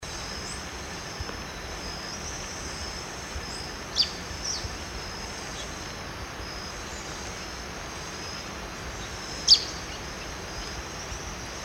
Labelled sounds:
Social Flycatcher (Myiozetetes similis)
- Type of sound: call
- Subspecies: similis
- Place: Zamora-Chinchipe: 'Cabañas Yankuam' 2 km S Las Orchideas, Nangaritza Valley, Ecuador
- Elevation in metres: 890
- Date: 2007-03-31 18:20